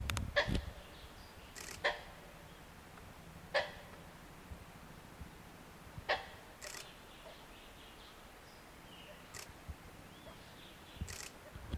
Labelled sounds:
Rufous-necked Hornbill (Aceros nipalensis)
- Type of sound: call
- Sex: female
- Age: adult
- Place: latpanchar, Darjeeling, West Bengal, India
- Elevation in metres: 1000
- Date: 2020-01-05 08:00